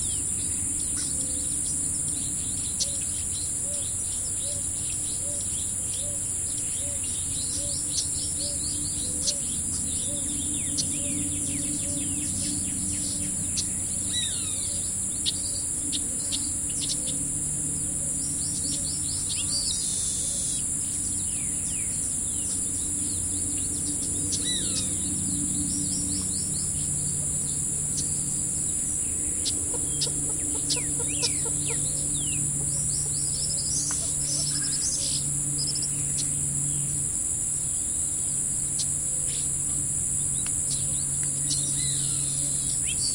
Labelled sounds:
Yellow-hooded Blackbird (Chrysomus icterocephalus)